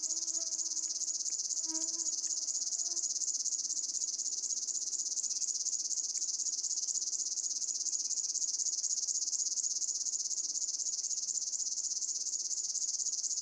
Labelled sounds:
River Warbler (Locustella fluviatilis)
- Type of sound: song